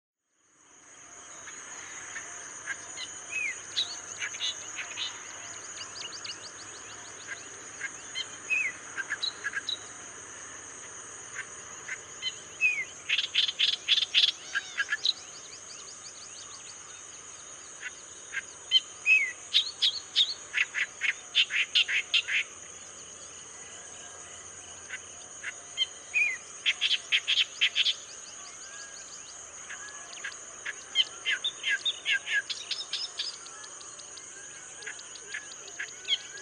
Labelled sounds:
Clamorous Reed Warbler (Acrocephalus stentoreus)
- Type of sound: song
- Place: Bundala Ramsar Wetland, Sri Lanka
- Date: 2016-03-27 6:00